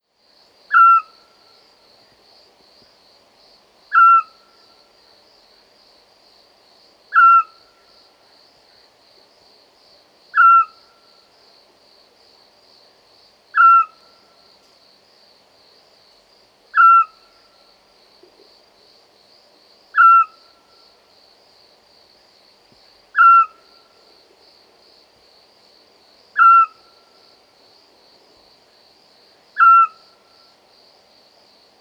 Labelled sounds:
Eurasian Scops Owl (Otus scops)
- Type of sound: song
- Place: Cordes-sur-Ciel, Tarn, Occitanie, France
- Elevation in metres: 180
- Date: 2020-05-30 23:20
- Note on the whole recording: Same bird as XC565027. High-pass filtered (500Hz, 6dB)